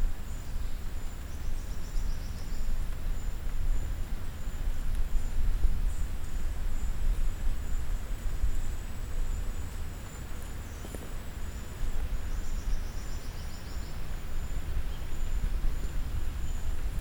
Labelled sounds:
White-browed Gnatcatcher (Polioptila bilineata)